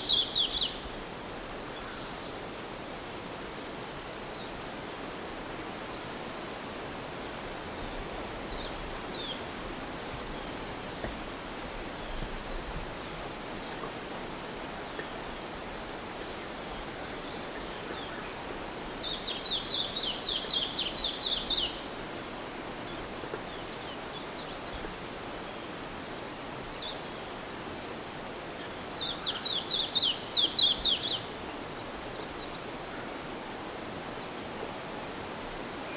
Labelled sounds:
Southern Yellow White-eye (Zosterops anderssoni)
- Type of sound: song